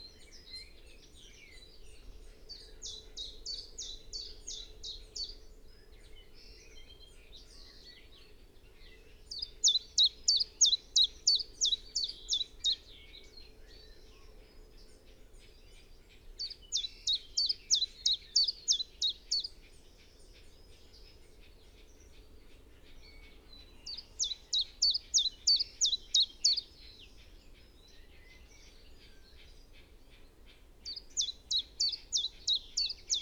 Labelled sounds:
Common Chiffchaff (Phylloscopus collybita)
- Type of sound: song
- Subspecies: collybita
- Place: Ryedale District (near West Lutton), North Yorkshire, England, United Kingdom
- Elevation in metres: 100
- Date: 2021-04-29 07:22